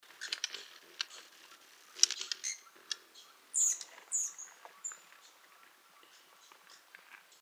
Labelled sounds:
Berylline Hummingbird (Saucerottia beryllina)
- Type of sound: call
- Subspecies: viola
- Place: Minas Nuevas, Álamos, Sonora, Mexico
- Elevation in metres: 400
- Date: 2014-12-22 08:50
- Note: Arroyo Aquamarina; wintering birds (altitudinal migrant); two birds interacting with a variety of calls, interactions including the high-pitched buzzes after 0:03.5